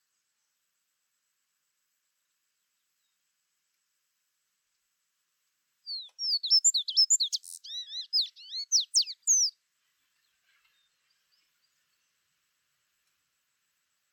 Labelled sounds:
Ruddy-breasted Seedeater (Sporophila minuta)
- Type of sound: song